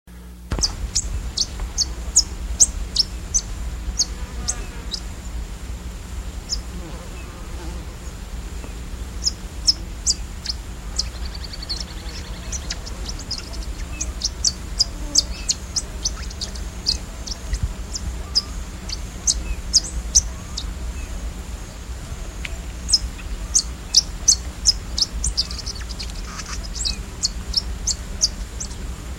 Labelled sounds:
White-vented Violetear (Colibri serrirostris)
- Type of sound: song
- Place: Agua Fria Road, Chapada dos Guimaraes, MT, Brazil
- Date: 2002-06-08 9:07